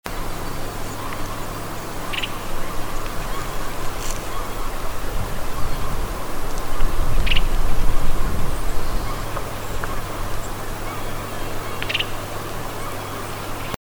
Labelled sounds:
Western Tanager (Piranga ludoviciana)
- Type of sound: call
- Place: Rocky Point Bird Observatory, Metchosin, Vancouver Island, BC, Canada
- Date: 2012-09-01 06:52